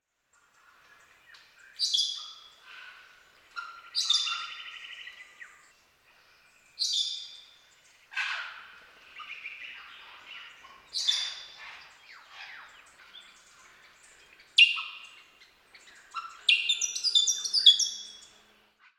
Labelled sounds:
Crescent Honeyeater (Phylidonyris pyrrhopterus)
- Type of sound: call, song
- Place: Newnes Plateau, New South Wales, Australia
- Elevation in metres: 900
- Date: 2013-10-26 09:30